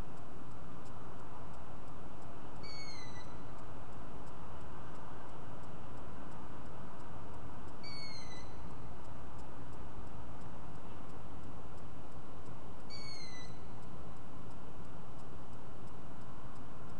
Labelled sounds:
Long-eared Owl (Asio otus)
- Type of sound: call?